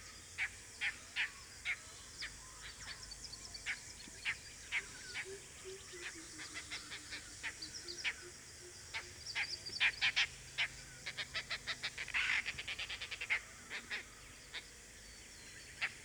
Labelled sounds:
Oriental Dollarbird (Eurystomus orientalis)
- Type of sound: call